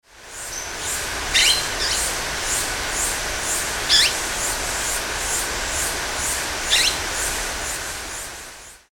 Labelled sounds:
Orange-cheeked Parrot (Pyrilia barrabandi)
- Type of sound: canto
- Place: Pousada Cachoeira 2 de Nov., Brazil
- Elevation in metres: 100
- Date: 2018-08-01 08:55